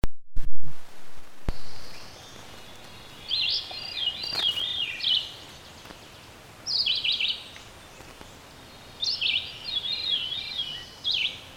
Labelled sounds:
Veery (Catharus fuscescens)
- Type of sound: song
- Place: Bigelow Hollow State Park, Breakneck Pond area, Union, CT, United States
- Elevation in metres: 200
- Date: 2017-05-27 11:00
- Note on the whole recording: Two birds singing, one from each side of the forest road. Hardwood-hemlock woodland, very little undergrowth